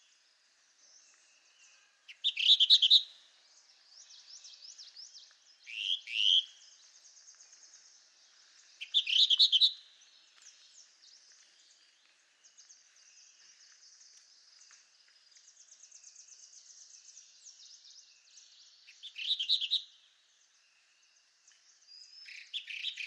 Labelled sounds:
Firethroat (Calliope pectardens)
- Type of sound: song